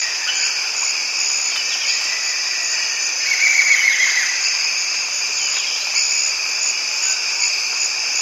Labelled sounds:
Amazonian Barred Woodcreeper (Dendrocolaptes certhia)
- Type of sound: song
- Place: 'piste Armontabo', piste de Saut Maripa, Saint-Georges, French Guiana
- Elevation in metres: 90
- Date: 2019-01-26 06:00